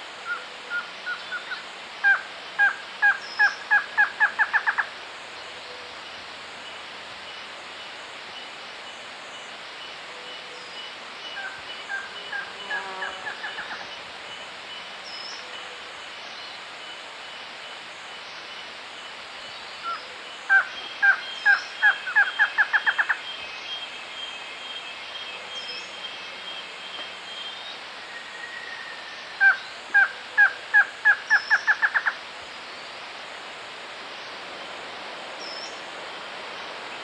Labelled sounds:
Northern Slaty Antshrike (Thamnophilus punctatus)
- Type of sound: song